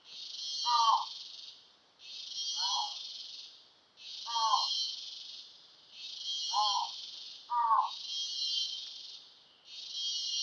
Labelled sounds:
Broad-billed Motmot (Electron platyrhynchum)
- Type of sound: song
- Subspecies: minus
- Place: Reserva Biológica Tirimbina, La Virgen, Heredia Province, Costa Rica
- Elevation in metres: 160
- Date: 2018-12-17 10:28
- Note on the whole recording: Natural vocalizations of two Broad-billed Motmots Recorded using Nokia Lumia 635 with Audio Recorder HiFi app; edited with Audacity: noise reduction, low- and high-pass filter, volume amplification